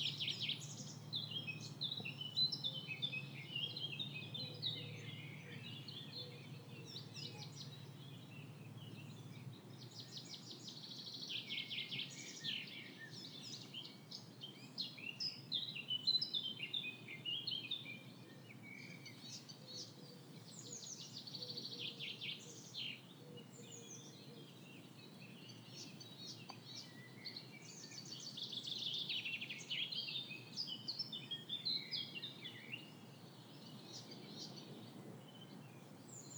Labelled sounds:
Eurasian Blackcap (Sylvia atricapilla)